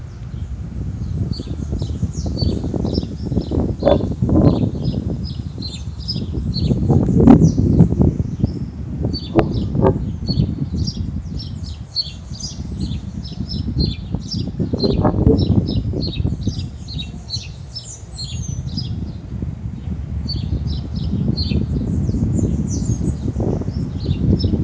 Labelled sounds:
House Sparrow (Passer domesticus)
- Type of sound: song
- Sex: male
- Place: Mangabeira, João Pessoa, Paraíba, Brazil
- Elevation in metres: 40
- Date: 2016-10-02 14:00
- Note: In urban area